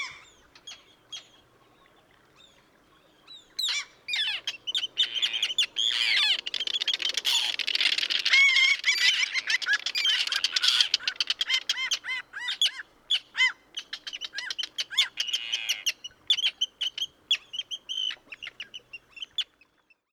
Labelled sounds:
Common Gull (Larus canus)